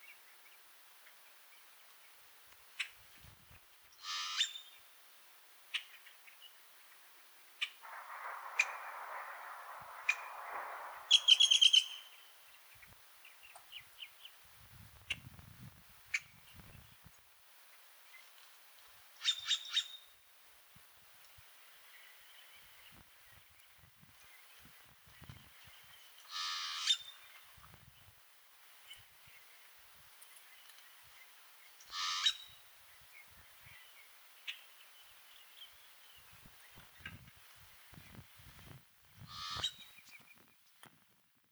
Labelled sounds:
Great-tailed Grackle (Quiscalus mexicanus)
- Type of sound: call